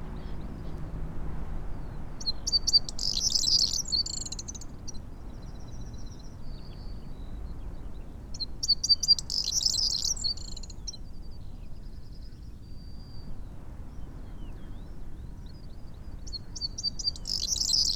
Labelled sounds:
Corn Bunting (Emberiza calandra)